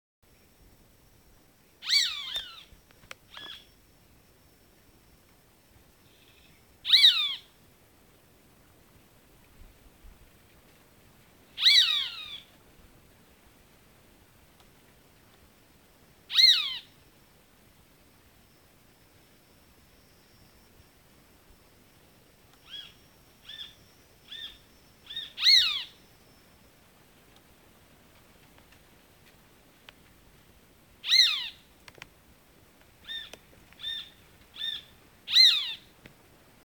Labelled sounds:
Roadside Hawk (Rupornis magnirostris)
- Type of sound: song
- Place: riacho da Onça-Pão de Açúcar-Alagoas-Brasil, Brazil
- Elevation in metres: 300
- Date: 2012-04-05 10:59
- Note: carijó. dois individuos gritavam naquele momento